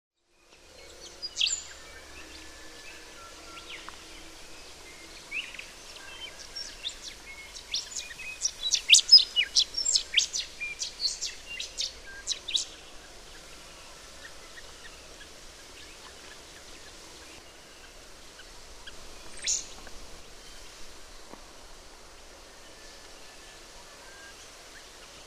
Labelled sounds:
Rufous Songlark (Cincloramphus mathewsi)
- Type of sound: song
- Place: One Eye State Forest, Heathcote, Victoria, Australia
- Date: 2023-10-15 12:00
- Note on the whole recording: Call and display flight